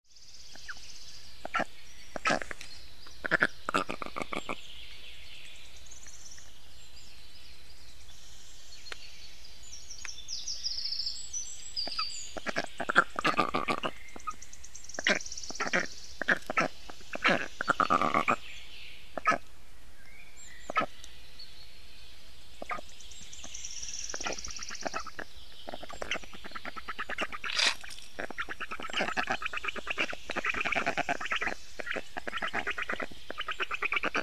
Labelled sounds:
Black Stork (Ciconia nigra)
- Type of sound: begging call, call
- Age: nestling
- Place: Ähijärve, Antsla Parish, Võru maakond, Estonia
- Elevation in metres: 80
- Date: 2018-06-07 07:47
- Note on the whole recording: Begging/feeding sounds of 20 and 18 days old nestlings. Recorded from webcam Black stork (Must-Toonekurg), Karula National Park, Estonia